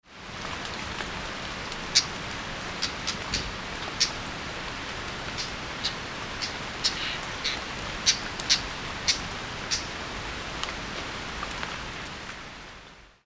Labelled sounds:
Mountain Mouse-warbler (Origma robusta)
- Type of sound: call
- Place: Maruba River, Southern Highlands Province, Papua New Guinea
- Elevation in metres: 2050
- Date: 2008-04-04 7:00